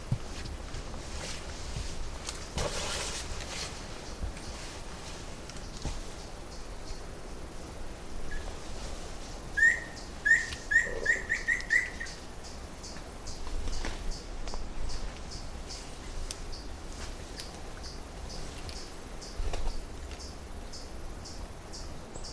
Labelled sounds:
Chestnut-naped Antpitta (Grallaria nuchalis)
- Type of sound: song